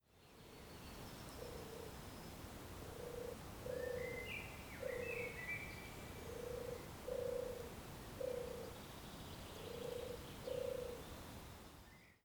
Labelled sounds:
European Turtle Dove (Streptopelia turtur)
- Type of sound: song
- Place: Gmina Wyry (near Wyry), mikołowski, śląskie, Poland
- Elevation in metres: 260
- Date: 2020-05-23 19:40